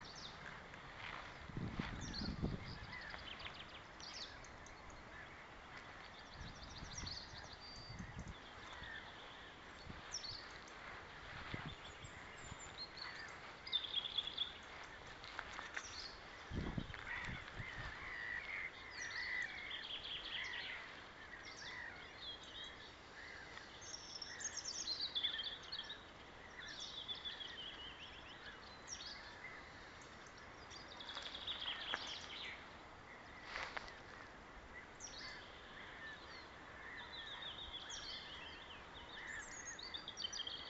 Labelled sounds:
White Wagtail (Motacilla alba)
- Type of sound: call
- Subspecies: dukhunensis
- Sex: male
- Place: Cheboksary, gorod Cheboksary, Chuvashia, Russian Federation
- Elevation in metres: 110
- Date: 2013-04-20 10:30
- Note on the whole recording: Unique in coloring bird: the head is completely bright white, no black coloring. Beak pink . Белоголовая индийская белая трясогузка Motacilla alba dukhunensis f. albocephala